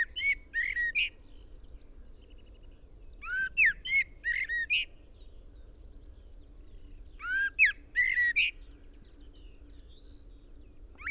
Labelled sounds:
Common Blackbird (Turdus merula)
- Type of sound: song